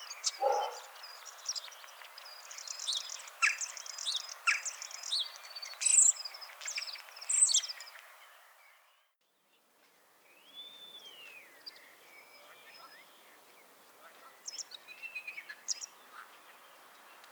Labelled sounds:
Common Starling (Sturnus vulgaris)
- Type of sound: song